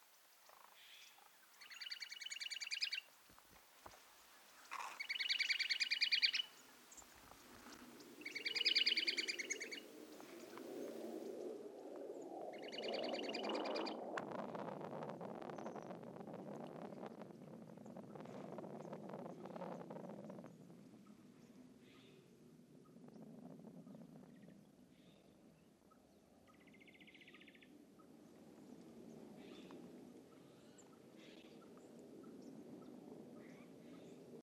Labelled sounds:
Juniper Titmouse (Baeolophus ridgwayi)